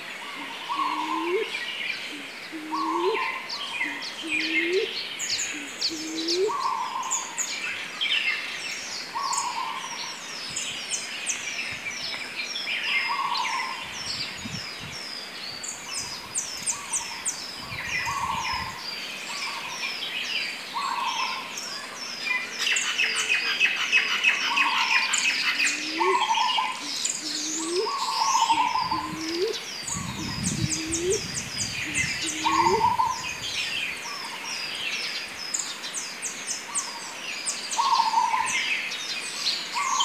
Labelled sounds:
Malagasy Turtle Dove (Nesoenas picturatus)
- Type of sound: song